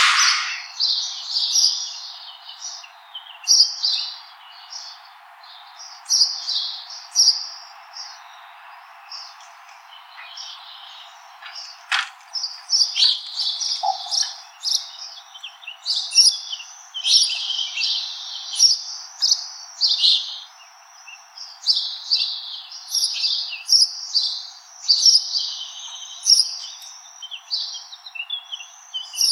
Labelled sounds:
House Sparrow (Passer domesticus)
- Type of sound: call